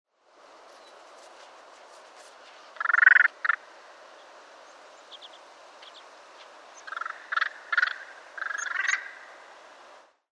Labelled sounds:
Hooded Crow (Corvus cornix)
- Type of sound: alarm call, flight call
- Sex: male
- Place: Półwysep Helski, Poland
- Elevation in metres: 0
- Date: 2018-10-06 06:00
- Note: on hunting Sparrowhawk